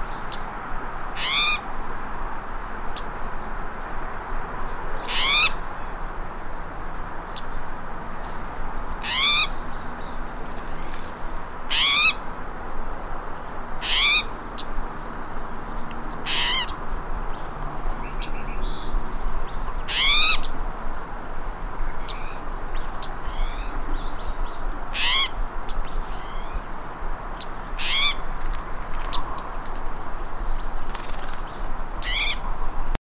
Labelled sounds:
Spotted Towhee (Pipilo maculatus)
- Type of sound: call